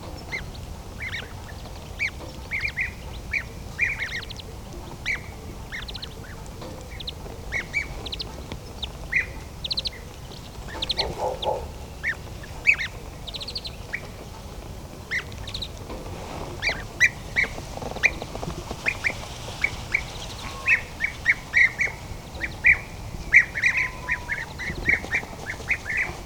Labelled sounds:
European Bee-eater (Merops apiaster)
- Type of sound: flight call